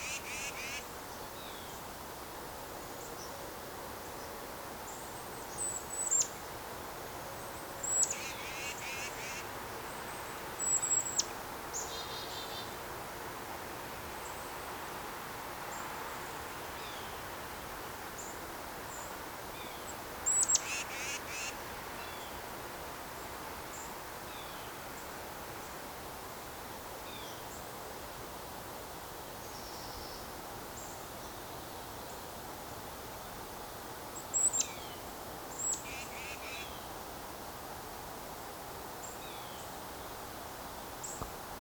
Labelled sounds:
Tufted Titmouse (Baeolophus bicolor)
- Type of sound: call